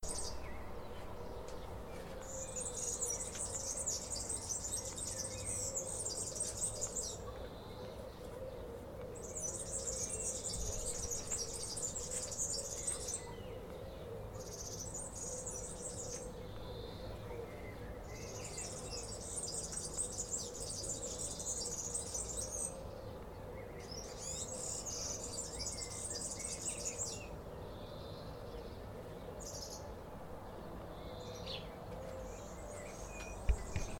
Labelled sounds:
European Serin (Serinus serinus)
- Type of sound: song
- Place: Tarragonès (near Cambrils), Tarragona, Catalunya, Spain
- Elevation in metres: 30
- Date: 2020-05-22 08:00